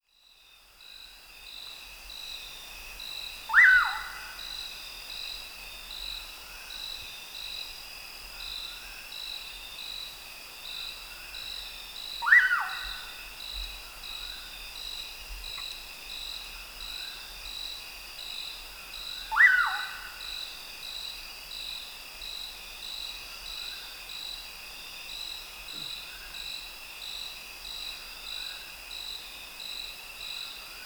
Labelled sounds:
Pauraque (Nyctidromus albicollis)
- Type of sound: song
- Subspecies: derbyanus
- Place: Reserva Guaraní, Misiones, Argentina
- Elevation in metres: 460
- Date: 2018-07-17 21:30